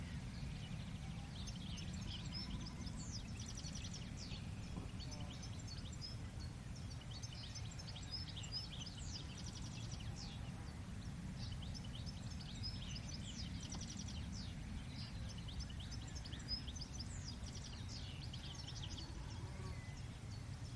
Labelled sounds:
European Goldfinch (Carduelis carduelis)
- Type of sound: song
- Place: Gifhorn (near Parsau), Lower Saxony, Germany
- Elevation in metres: 60
- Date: 2022-06-03 10:55
- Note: Tascam DR-05X – recording not modified. Recorded in lowlands "Drömling"